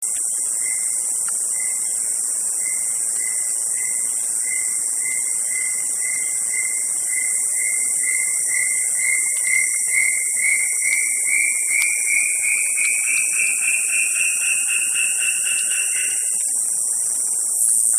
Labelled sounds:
Brown Tinamou (Crypturellus obsoletus)
- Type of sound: song
- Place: São Mateus do Sul, Parana, Brazil
- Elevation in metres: 800
- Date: 2012-10-30 17:40